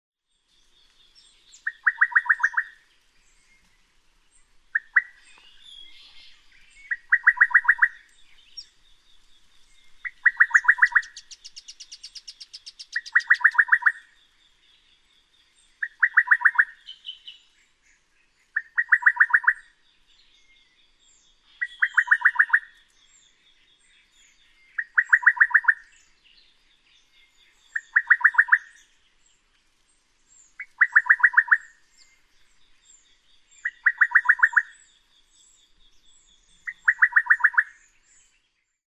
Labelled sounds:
Doherty's Bushshrike (Telophorus dohertyi)
- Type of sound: song
- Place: Ruhija, Bwindi Impenetrable Forest, Kisoro, Western Region, Uganda
- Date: 2022-06-29 08:00